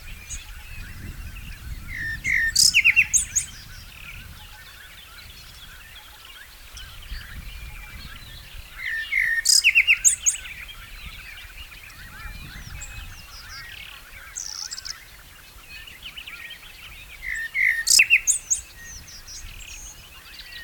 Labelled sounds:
Bare-eyed Thrush (Turdus tephronotus)
- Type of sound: song
- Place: near Mkomazi NP, Tanzania
- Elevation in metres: 1000
- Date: 2019-04-01 07:30